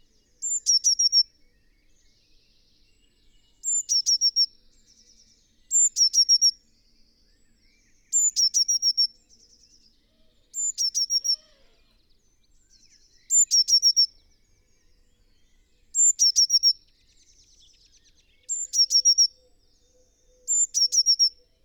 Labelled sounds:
Eurasian Blue Tit (Cyanistes caeruleus)
- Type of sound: song